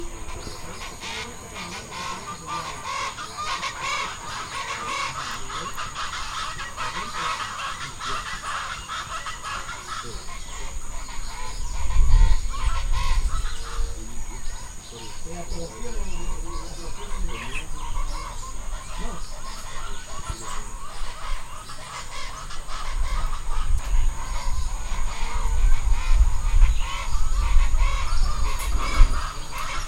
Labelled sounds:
Chestnut-winged Chachalaca (Ortalis garrula)
- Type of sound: song
- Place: San José de Uré, San José de Uré, Córdoba, Colombia
- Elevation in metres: 80
- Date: 2016-08-17 07:00
- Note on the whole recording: A group about 25 individuals roosting at canopy of dry forest near a large farm. Recording distance was 15 meters